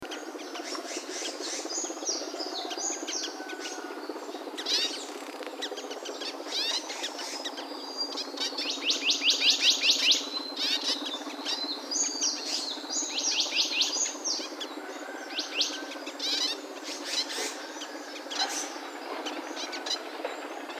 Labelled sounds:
Black-faced Munia (Lonchura molucca)
- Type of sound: call
- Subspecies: propinqua
- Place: Flores, near Labuanbajo, Indonesia
- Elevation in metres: 10
- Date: 2012-08-16 07:00